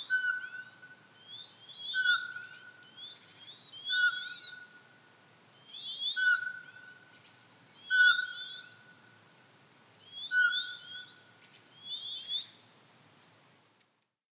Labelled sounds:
Eurasian Pygmy Owl (Glaucidium passerinum)
- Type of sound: song